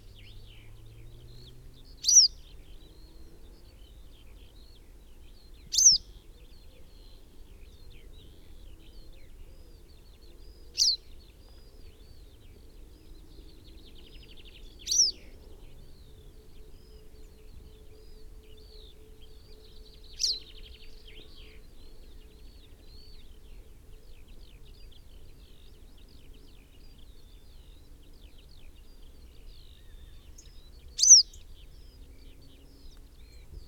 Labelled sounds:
Western Yellow Wagtail (Motacilla flava)